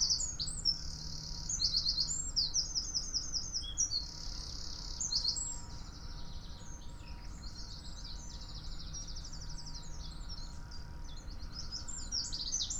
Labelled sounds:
Eurasian Wren (Troglodytes troglodytes)
- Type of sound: song